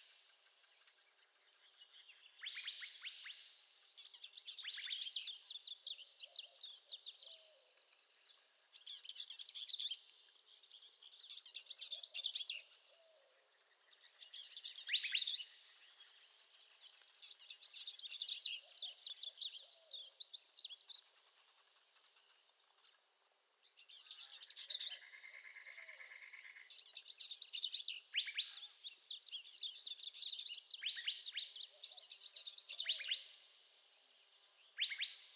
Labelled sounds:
Curve-billed Thrasher (Toxostoma curvirostre)
- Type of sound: call